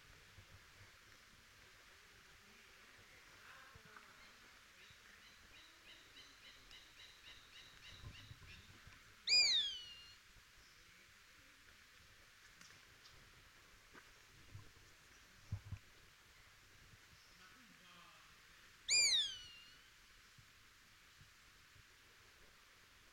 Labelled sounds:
Grey Hawk (Buteo plagiatus)
- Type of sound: call